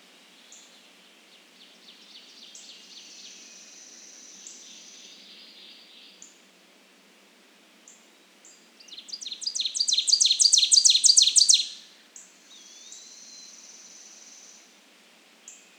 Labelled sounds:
Ovenbird (Seiurus aurocapilla)
- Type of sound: song